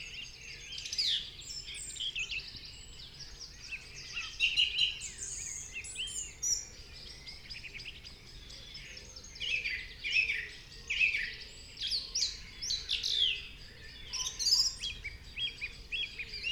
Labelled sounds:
Song Thrush (Turdus philomelos)
- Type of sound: song
- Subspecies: clarkei
- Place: Ryedale District, (near West Lutton), North Yorkshire, England, United Kingdom
- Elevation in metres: 100
- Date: 2019-04-07 06:05